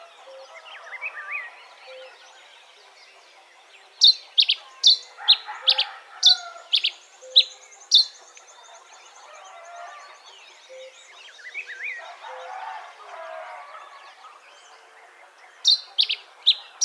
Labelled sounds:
Grey Pileated Finch (Coryphospingus pileatus)
- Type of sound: song